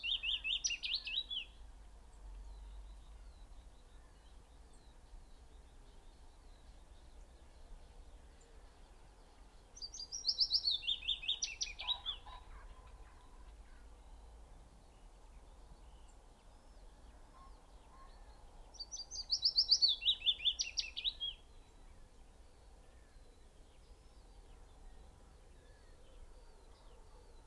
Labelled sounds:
Willow Warbler (Phylloscopus trochilus)
- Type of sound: song